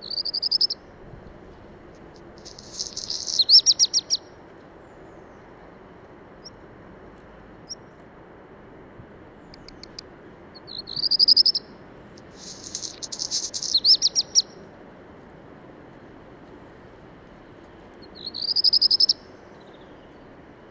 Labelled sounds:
Black Redstart (Phoenicurus ochruros)